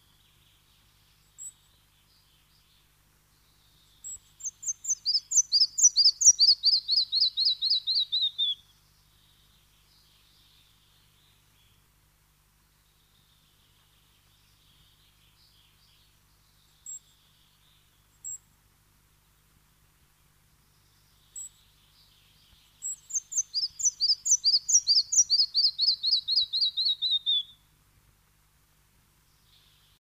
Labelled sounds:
Red-breasted Flycatcher (Ficedula parva)
- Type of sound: song